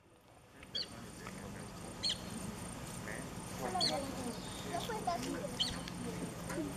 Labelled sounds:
Piapiac (Ptilostomus afer)
- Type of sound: call
- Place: Fon, Burkina Faso
- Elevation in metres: 340
- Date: 2018-11-18 17:00